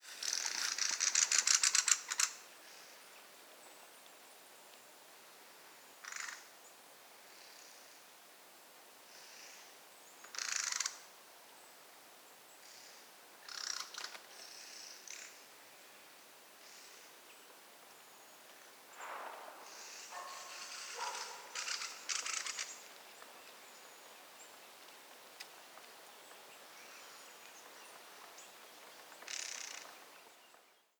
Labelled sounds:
Mistle Thrush (Turdus viscivorus)
- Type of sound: call
- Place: Naharkhoran trail, Gorgan, Golestan Province, Iran
- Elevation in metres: 950
- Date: 2019-11-22 12:30